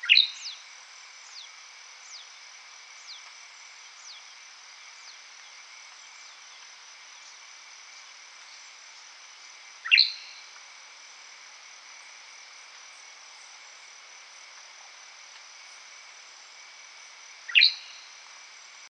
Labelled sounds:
Tawny Grassbird (Cincloramphus timoriensis)
- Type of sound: call